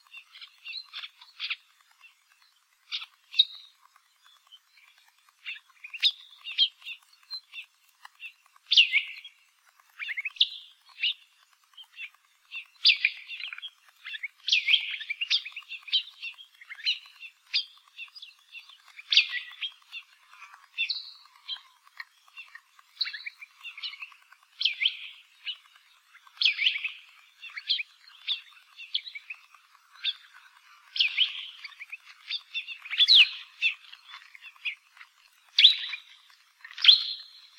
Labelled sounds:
Somali Starling (Onychognathus blythii)
- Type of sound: call